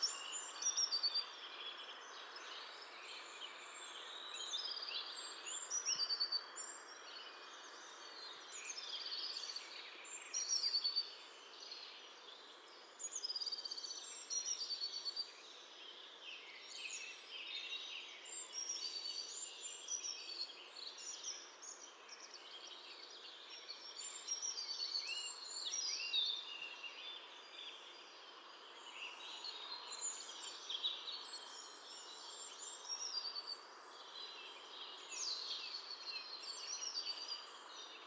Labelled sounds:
Eurasian Blue Tit (Cyanistes caeruleus)
- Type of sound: song
- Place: Péruwelz, Hainaut, Wallonie, Belgium
- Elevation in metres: 50
- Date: 2021-02-25 08:45